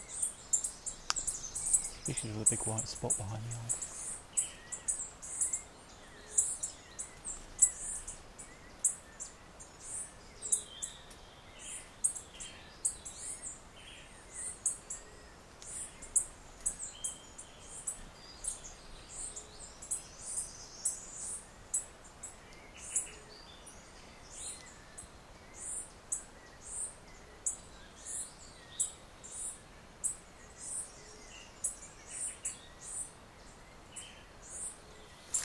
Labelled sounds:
Common Bush Tanager (Chlorospingus flavopectus)
- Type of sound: call